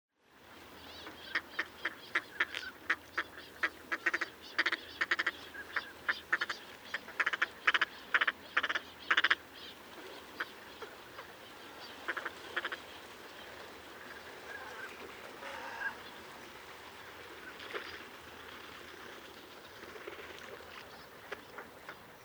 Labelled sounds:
Northern Pintail (Anas acuta)
- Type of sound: call
- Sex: female, male
- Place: Black Point Wildlife Drive, Merritt Island NWR, Florida, United States
- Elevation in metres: 0
- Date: 2013-12-17 09:17
- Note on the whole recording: females do most of the calling at beginning of recording, loud and also fainter high-pitched calls are the males two dozen birds in tight flock with 80% males, marsh habitat